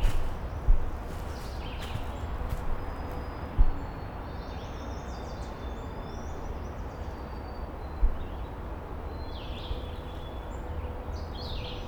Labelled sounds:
White-throated Sparrow (Zonotrichia albicollis)
- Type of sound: song